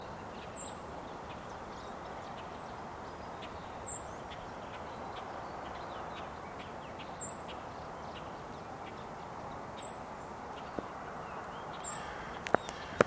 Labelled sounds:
White-throated Sparrow (Zonotrichia albicollis)
- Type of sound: call
- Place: Peterborough, Peterborough County, Ontario, Canada
- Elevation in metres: 220
- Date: 2015-04-22 06:30